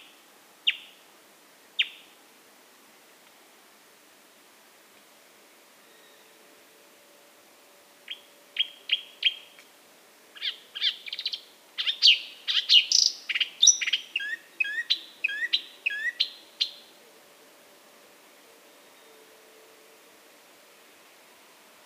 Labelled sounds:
Marsh Warbler (Acrocephalus palustris)
- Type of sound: song